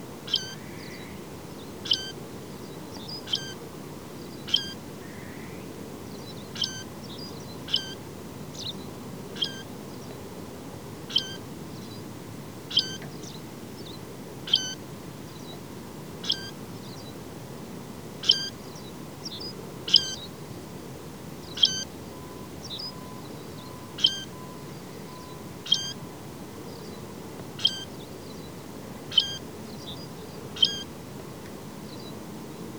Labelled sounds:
Great Grey Shrike (Lanius excubitor)
- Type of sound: song